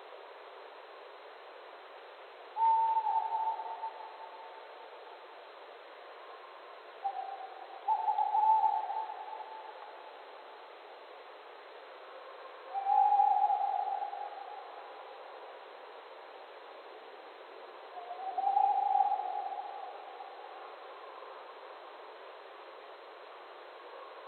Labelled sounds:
Tawny Owl (Strix aluco)